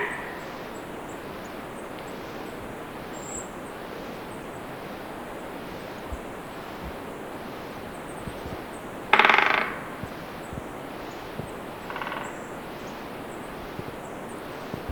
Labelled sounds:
Great Spotted Woodpecker (Dendrocopos major)
- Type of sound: drumming